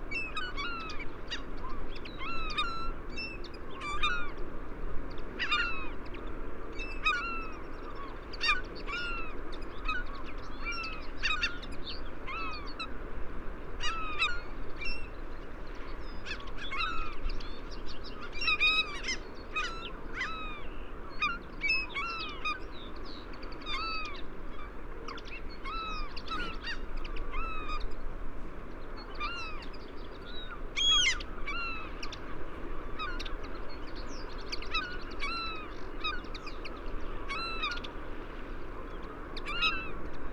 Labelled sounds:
Common Gull (Larus canus)